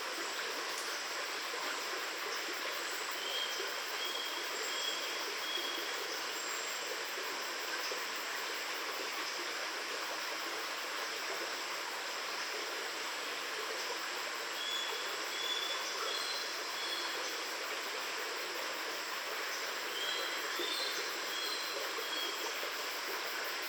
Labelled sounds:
Moluccan Goshawk (Accipiter henicogrammus)
- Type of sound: call